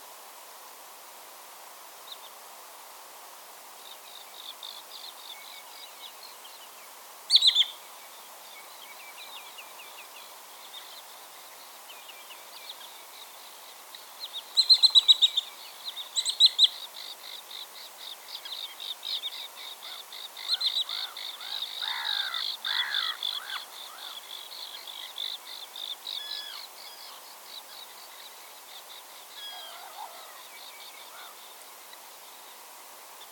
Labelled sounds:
Wood Sandpiper (Tringa glareola)